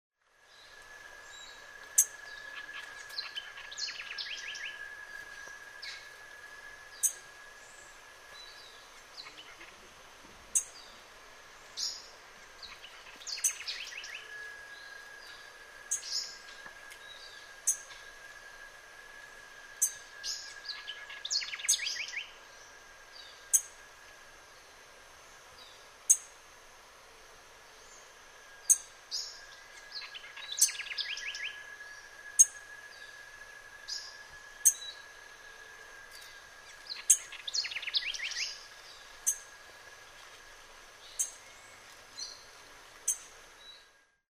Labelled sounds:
Prevost's Ground Sparrow (Melozone biarcuata)
- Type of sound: call
- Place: RNP Los Tarrales, Suchitepéquez, Guatemala
- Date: 2024-02-11 09:00